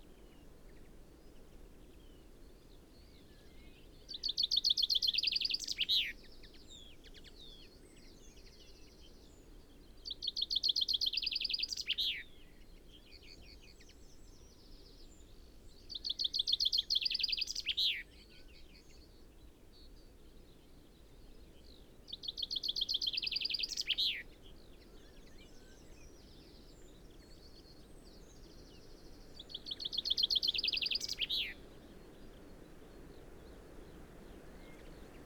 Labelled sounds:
Common Chaffinch (Fringilla coelebs)
- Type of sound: song